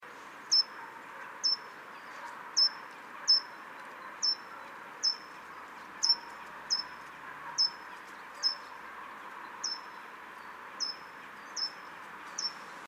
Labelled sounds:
Short-toed Treecreeper (Certhia brachydactyla)
- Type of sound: call
- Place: La Cerdanya (near Alp), Girona, Catalonia, Spain
- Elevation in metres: 1400
- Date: 2012-12-30 08:47